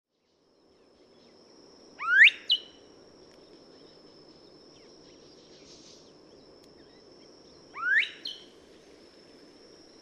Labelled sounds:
Whistling Fruit Dove (Ptilinopus layardi)
- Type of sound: song
- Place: Vunisea - Namara Road, Kadavu, Fiji
- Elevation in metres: 100
- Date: 2012-06-28 09:50